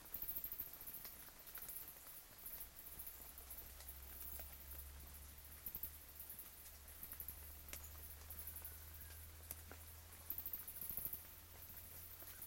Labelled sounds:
Chestnut-crowned Antpitta (Grallaria ruficapilla)
- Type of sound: song